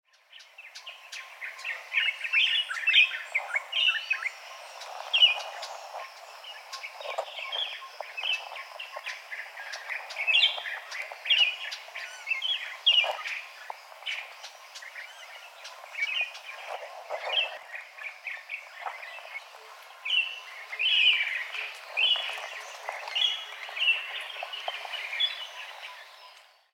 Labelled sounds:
Stuhlmann's Starling (Poeoptera stuhlmanni)
- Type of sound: call
- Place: Tinderet Forest, Kenya
- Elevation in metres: 2100
- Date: 2016-10-26 07:30